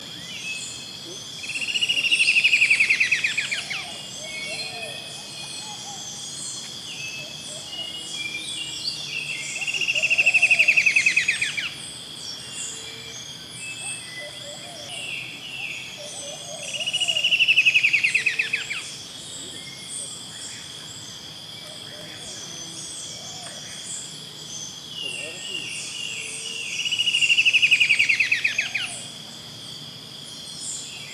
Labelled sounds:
Red-billed Scythebill (Campylorhamphus trochilirostris)
- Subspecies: venezuelensis